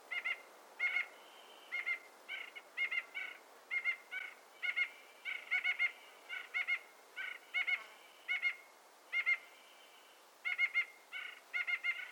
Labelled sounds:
White-breasted Nuthatch (Sitta carolinensis)
- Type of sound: call